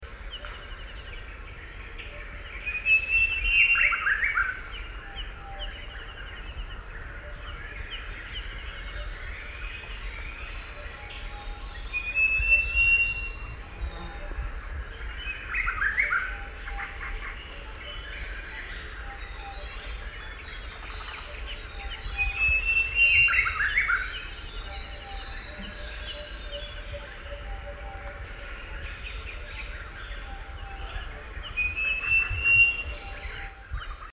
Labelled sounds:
Scaly-breasted Illadopsis (Illadopsis albipectus)
- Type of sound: song
- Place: Bwindi NP, Uganda
- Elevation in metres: 1800
- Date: 2009-08-09 11:00